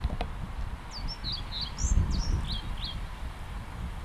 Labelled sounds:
Collared Flycatcher (Ficedula albicollis)
- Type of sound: call, song
- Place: Tallhagsvägen 2, Kalmar, Kalmar län, Sweden
- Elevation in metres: 10
- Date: 2019-05-11 12:30
- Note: Bird looking almost as (or identical with) 2cy collared flycatcher. Singing like pied (with no collared "ieehs" involved). Further examination of "sipp" calls needs to be done, before taking any action. Can´t find any solution to put this as a hybrid or as a collared with a question sign here at XC